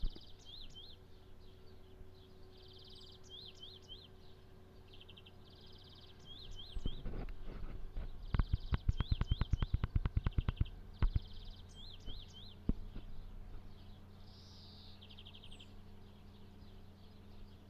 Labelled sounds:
European Greenfinch (Chloris chloris)
- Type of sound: song
- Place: La Segarra (near Sant Guim de Freixenet), Lérida, Cataluña, Spain
- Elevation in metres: 700
- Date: 2017-07-09 21:09
- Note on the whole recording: Singing on an Evergreen oak (Quercus ilex)